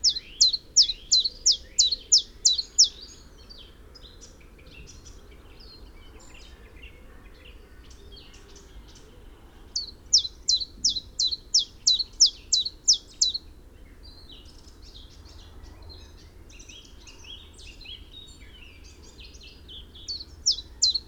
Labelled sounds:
Common Chiffchaff (Phylloscopus collybita)
- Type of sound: song